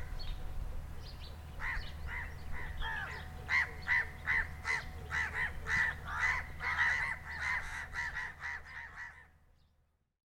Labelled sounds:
House Crow (Corvus splendens)